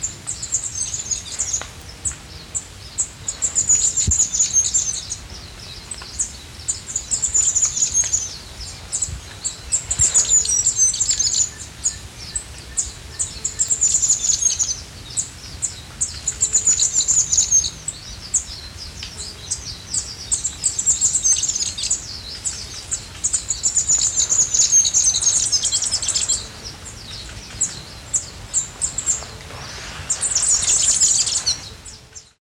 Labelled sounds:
Masked Flowerpiercer (Diglossa cyanea)
- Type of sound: song